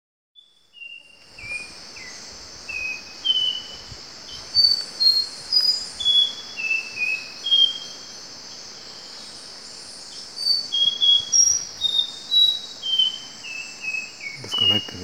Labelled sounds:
Northern Nightingale-Wren (Microcerculus philomela)
- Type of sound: song
- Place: La Fortuna, San Carlos, Alajuela Province, Costa Rica
- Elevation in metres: 700
- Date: 2016-09-12 08:30